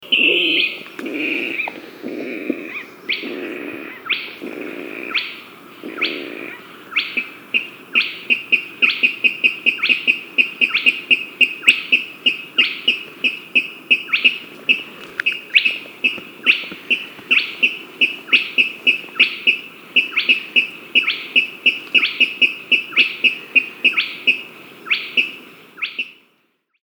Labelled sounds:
Water Rail (Rallus aquaticus)
- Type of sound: song
- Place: Stange, Hedmark, Norway
- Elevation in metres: 150
- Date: 2019-05-19 23:26